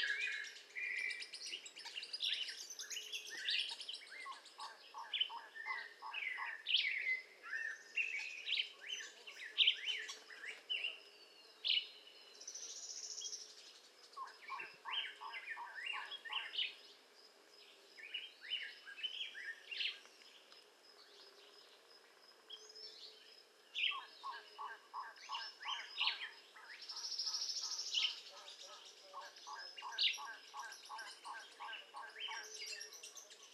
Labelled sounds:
Yellow-green Vireo (Vireo flavoviridis)
- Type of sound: song